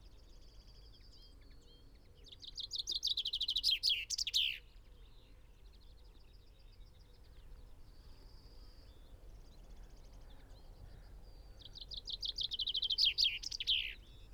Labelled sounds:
Common Chaffinch (Fringilla coelebs)
- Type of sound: song
- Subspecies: coelebs
- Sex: male
- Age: adult
- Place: Ryedale District, (near Helperthorpe), North Yorkshire, England, United Kingdom
- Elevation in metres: 80
- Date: 2022-03-16 08:06